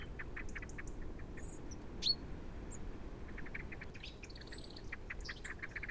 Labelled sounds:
Common Blackbird (Turdus merula)
- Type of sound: call
- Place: Ryedale District (near West Lutton), North Yorkshire, England, United Kingdom
- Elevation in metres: 90
- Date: 2015-11-27 08:20
- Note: Blackbird calls ... not filtered ... parabolic